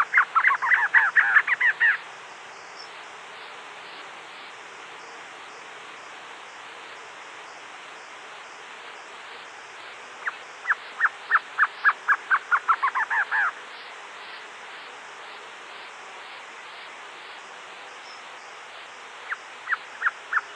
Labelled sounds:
Silvery-cheeked Antshrike (Sakesphorus cristatus)